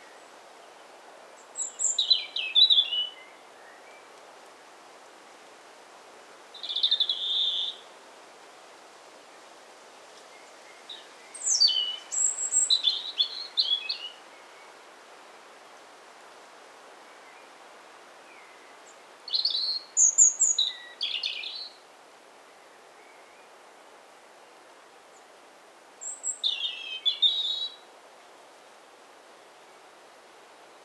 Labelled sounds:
European Robin (Erithacus rubecula)
- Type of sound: song